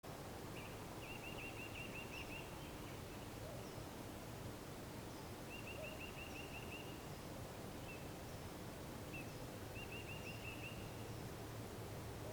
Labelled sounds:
Eurasian Nuthatch (Sitta europaea)
- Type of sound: song
- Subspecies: asiatica
- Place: Noyabrsk, Gorod Noyabr'sk, Yamalo-Nenets Autonomous Okrug, Russian Federation
- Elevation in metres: 110
- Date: 2018-05-28 08:00